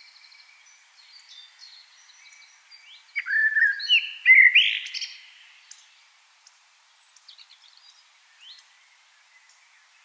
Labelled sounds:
Common Blackbird (Turdus merula)
- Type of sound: song